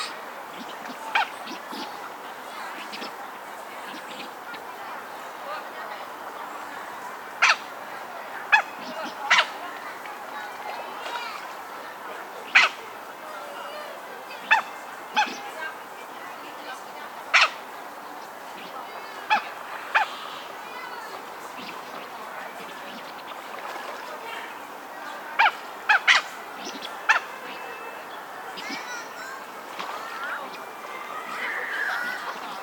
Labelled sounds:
Mandarin Duck (Aix galericulata)
- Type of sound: call